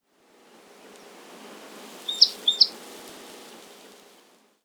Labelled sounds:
Song Sparrow (Melospiza melodia)
- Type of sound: subsong
- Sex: male
- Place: Los Osos, Montana de Oro Campground, San Luis Obispo County, California, United States
- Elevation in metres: 20
- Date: 2022-05-22 6:50
- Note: Sometimes short notes like these are diagnostic by themselves, but I don’t believe they are here. I almost gave up, but I later recorded a Song Sparrow and found these notes used as the intro to its song: ( XC728924 ) . Not an exact match on the spectrogram suggesting a different individual, and recorded in different parts of the park. (Sennheiser ME62 omni mic, 24 inch Roché parabola, Marantz PMD 661)